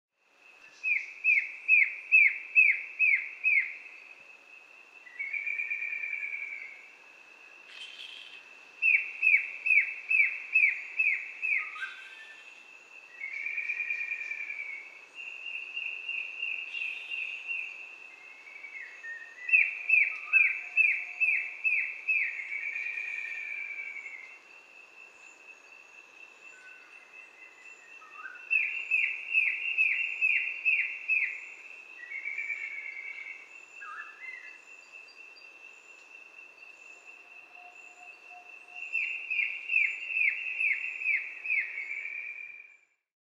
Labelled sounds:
Black-headed Antbird (Percnostola rufifrons)
- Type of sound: song
- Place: Mozeskreek area, W Suriname, Suriname
- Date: 2014-03-12 07:00